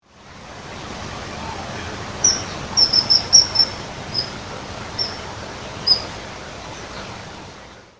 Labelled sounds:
Common Kingfisher (Alcedo atthis)
- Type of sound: call
- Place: Zlatinata, Strelcha, Pazardzhik Province, Bulgaria
- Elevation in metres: 480
- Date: 2015-09-25 16:40